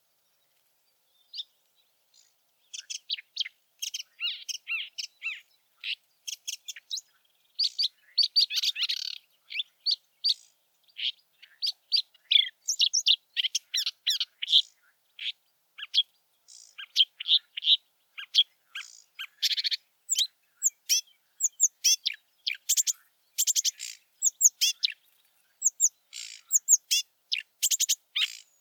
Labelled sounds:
Marsh Warbler (Acrocephalus palustris)
- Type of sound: song
- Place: Hensies, Hainaut, Wallonie, Belgium
- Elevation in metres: 30
- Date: 2020-05-19 09:30